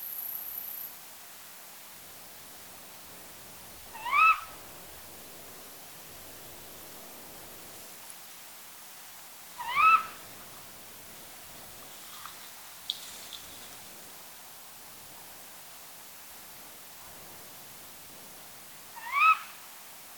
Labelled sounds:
Boreal Owl (Aegolius funereus)
- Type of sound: call